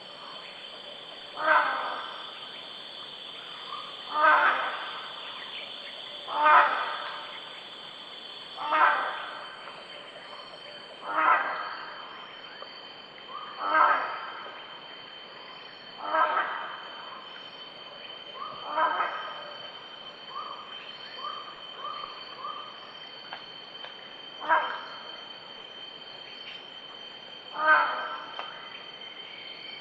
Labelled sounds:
Great Hornbill (Buceros bicornis)
- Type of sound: call
- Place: Taman Negara NP (near Kuala Tahan), Pahang, Malaysia Pennisular, Malaysia
- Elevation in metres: 90
- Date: 2020-02-16 17:00